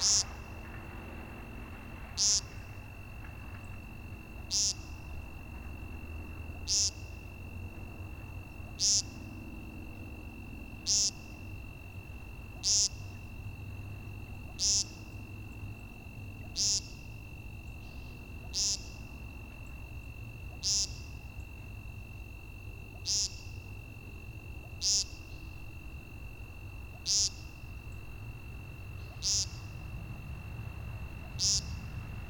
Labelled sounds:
American Woodcock (Scolopax minor)
- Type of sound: call